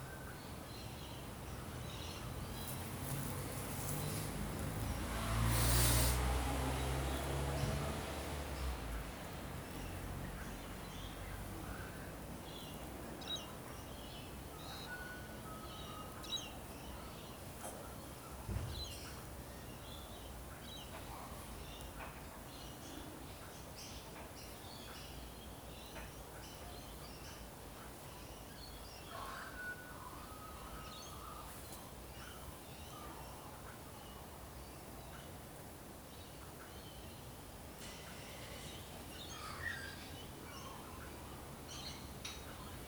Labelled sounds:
Noisy Miner (Manorina melanocephala)
- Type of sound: call